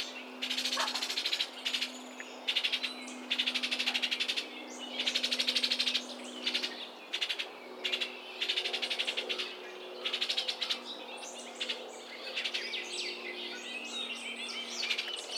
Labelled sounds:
Orchard Oriole (Icterus spurius)
- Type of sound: call
- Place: Bartlett Pond, Manomet, Plymouth County, Massachusetts, United States
- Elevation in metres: 10
- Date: 2010-05-08 15:00